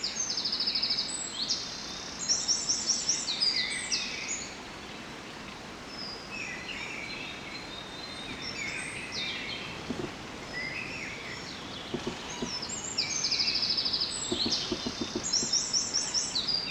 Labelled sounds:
Eurasian Wren (Troglodytes troglodytes)
- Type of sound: song